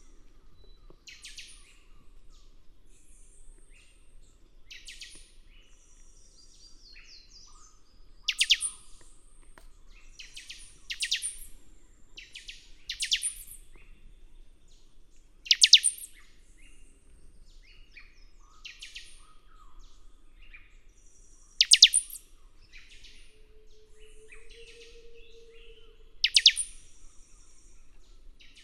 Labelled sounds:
Buffy-fronted Seedeater (Sporophila frontalis)
- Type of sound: song